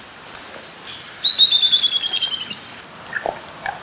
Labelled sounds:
Southern Beardless Tyrannulet (Camptostoma obsoletum)
- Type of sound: song
- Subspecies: napaeum
- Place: Iranduba, Amazonas, Brazil
- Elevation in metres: 40
- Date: 2019-08-04 11:12